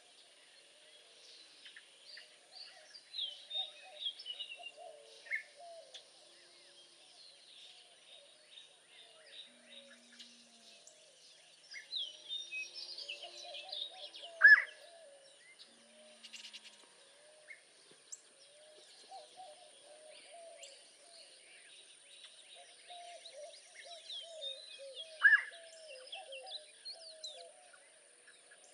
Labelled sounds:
Elegant Quail (Callipepla douglasii)